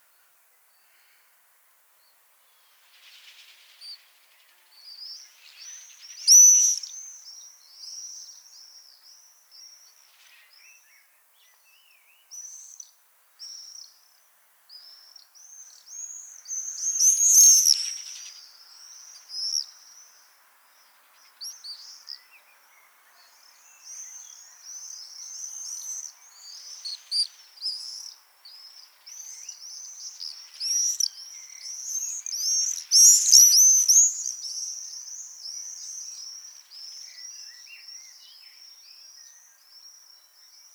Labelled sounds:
Common Swift (Apus apus)
- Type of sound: flight call